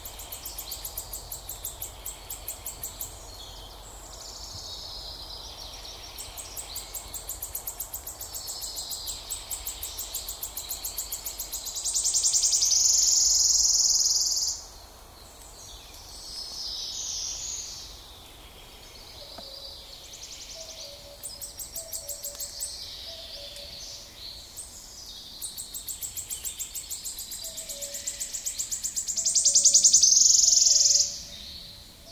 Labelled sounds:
Wood Warbler (Phylloscopus sibilatrix)
- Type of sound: song